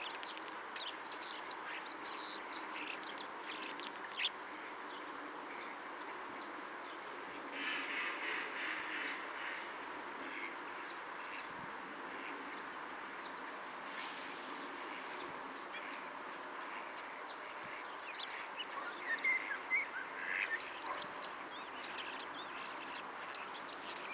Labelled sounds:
Common Starling (Sturnus vulgaris)
- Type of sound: song